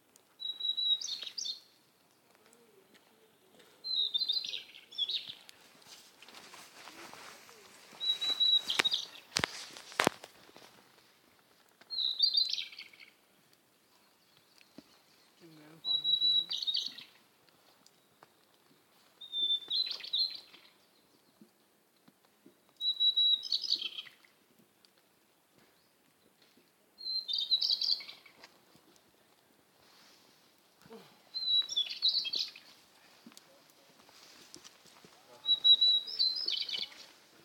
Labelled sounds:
Taiwan Shortwing (Brachypteryx goodfellowi)
- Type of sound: song